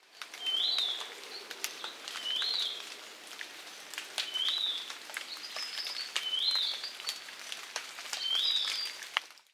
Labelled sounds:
Grey-streaked Honeyeater (Ptiloprora perstriata)
- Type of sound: song
- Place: Enga Province; Kumul Lodge, Papua New Guinea
- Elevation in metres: 2800
- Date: 2012-07-24 09:00